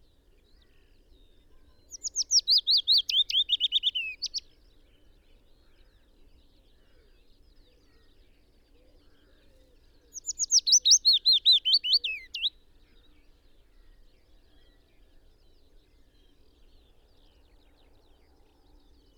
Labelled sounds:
Willow Warbler (Phylloscopus trochilus)
- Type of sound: song